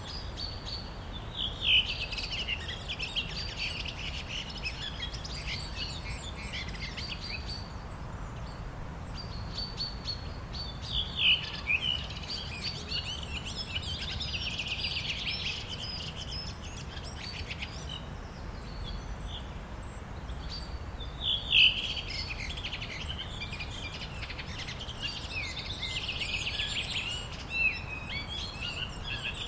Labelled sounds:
Redwing (Turdus iliacus)
- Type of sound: song